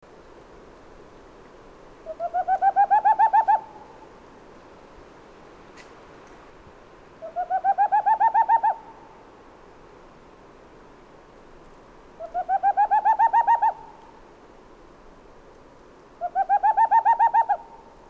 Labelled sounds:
Boreal Owl (Aegolius funereus)
- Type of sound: song
- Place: Vieremä, Ylä-Savo, Northern Savonia, Finland
- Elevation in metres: 190
- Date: 2003-05-16 02:00